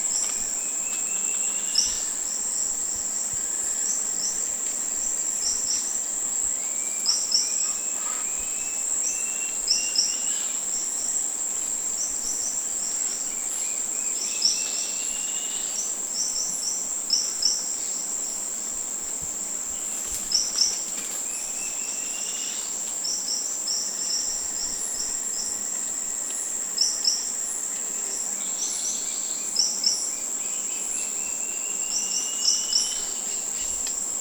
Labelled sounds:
Blue-necked Jacamar (Galbula cyanicollis)
- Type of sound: song
- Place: Cujubim, Rondônia, Brazil
- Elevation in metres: 110
- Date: 2014-11-11 06:30
- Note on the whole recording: FCF1157 - Fonoteca Casa da Floresta